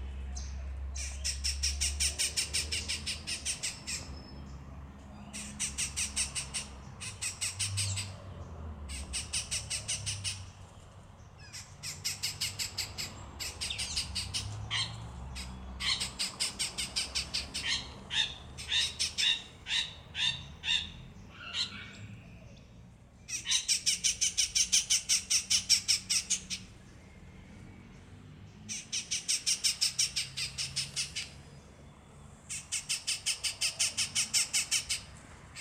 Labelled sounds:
Rufous-backed Wren (Campylorhynchus capistratus)
- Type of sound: alarm call